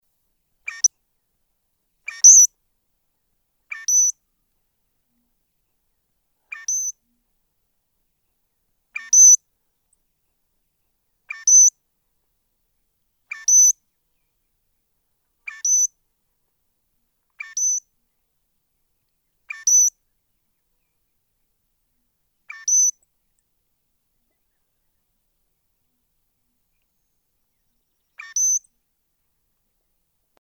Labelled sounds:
Loggerhead Shrike (Lanius ludovicianus)
- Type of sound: song
- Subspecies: gambeli
- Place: Mesa CR 2, Mesa Co., Colorado, United States
- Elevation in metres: 1300
- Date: 2011-04-27 09:40